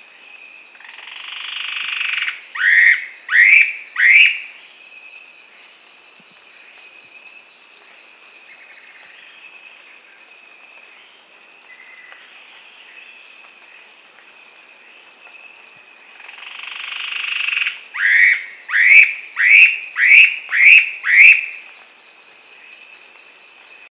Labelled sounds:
Cryptic Treehunter (Cichlocolaptes mazarbarnetti)
- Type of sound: dawn song